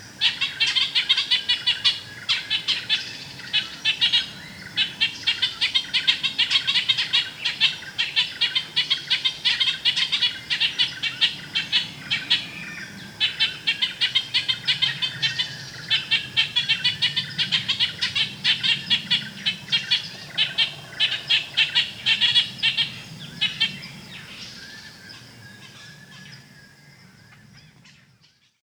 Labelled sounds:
Ochraceous Bulbul (Alophoixus ochraceus)
- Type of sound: song